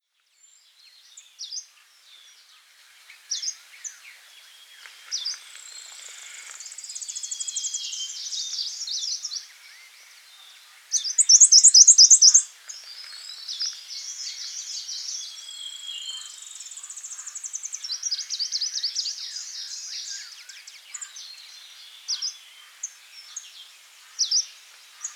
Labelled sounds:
Buff-barred Warbler (Phylloscopus pulcher)
- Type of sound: call, song
- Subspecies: pulcher
- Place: Tarkeghyang (near Helambu), Bagmati, Central Region, Nepal
- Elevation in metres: 2600
- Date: 2023-03-31 08:31